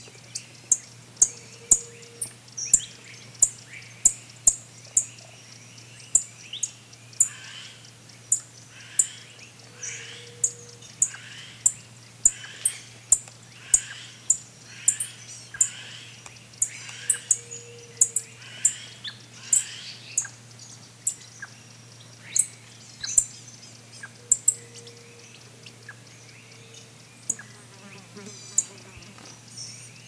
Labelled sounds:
Olive Sparrow (Arremonops rufivirgatus)
- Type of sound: call
- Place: Playa de Oro Road, Colima, Mexico
- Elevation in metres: 0
- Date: 2002-03-28 07:30
- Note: ID certainty 100%. (Archiv. tape 143 side A track 28 seq. A)